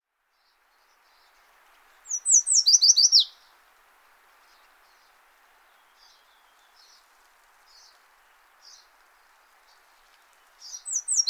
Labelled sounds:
American Yellow Warbler (Setophaga aestiva)
- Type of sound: song
- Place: Blakiston Creek, Waterton Lakes NP, Alberta, Canada
- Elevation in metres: 1365
- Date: 2007-06-26 10:07